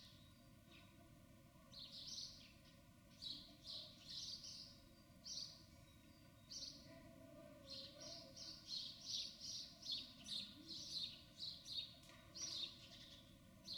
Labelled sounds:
House Sparrow (Passer domesticus)